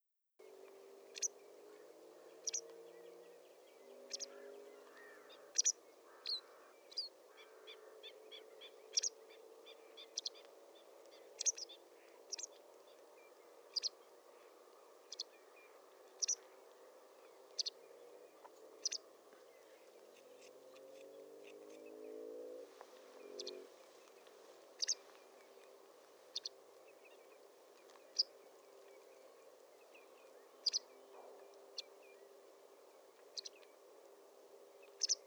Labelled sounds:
White Wagtail (Motacilla alba)
- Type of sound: call